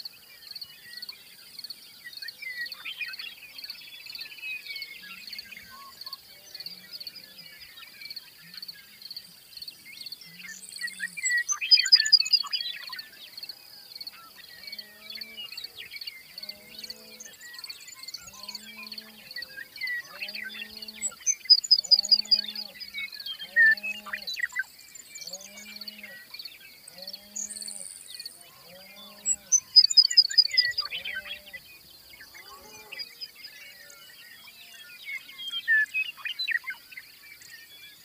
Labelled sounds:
Baird's Sparrow (Centronyx bairdii)
- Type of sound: song